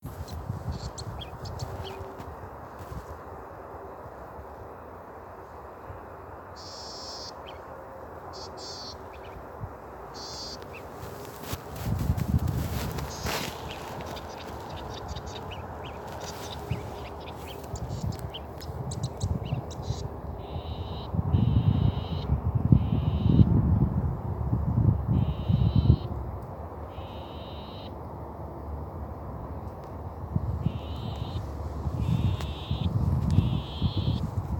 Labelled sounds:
Golden-headed Cisticola (Cisticola exilis)
- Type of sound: song
- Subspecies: exilis
- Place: Nudgee Beach, Brisbane City, Queensland, Australia
- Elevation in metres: 0
- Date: 2020-09-24 11:12